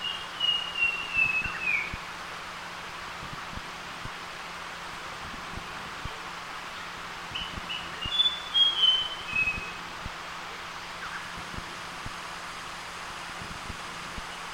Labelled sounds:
Northern Fantail (Rhipidura rufiventris)